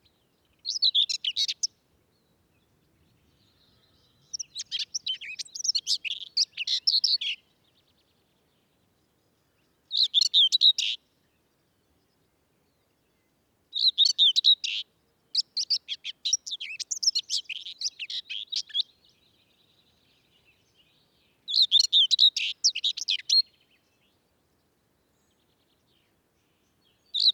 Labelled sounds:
Common Whitethroat (Curruca communis)
- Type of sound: song